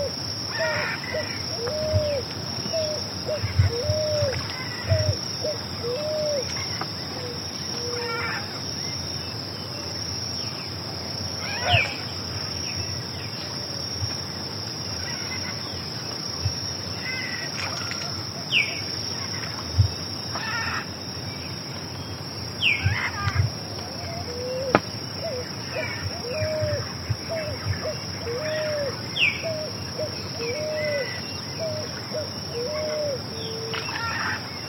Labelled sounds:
Pale-vented Pigeon (Patagioenas cayennensis)
- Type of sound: Song